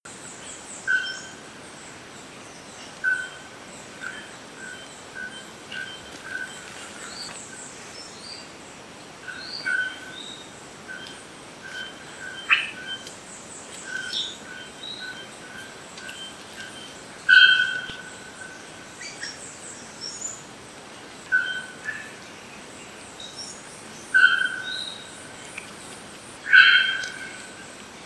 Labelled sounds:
Bare-throated Bellbird (Procnias nudicollis)
- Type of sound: song
- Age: adult
- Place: Folha Seca, Ubatuba, São Paulo, Brazil
- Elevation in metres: 120
- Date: 2021-09-26 13:50